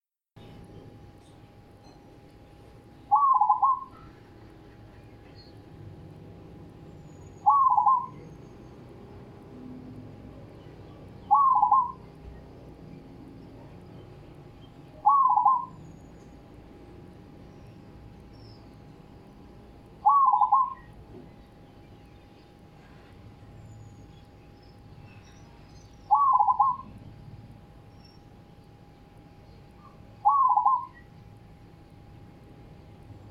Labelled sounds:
Zebra Dove (Geopelia striata)
- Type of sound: song
- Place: Lampang, Mueang Lampang District, Lampang, Thailand
- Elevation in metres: 240
- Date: 2020-07-09 08:00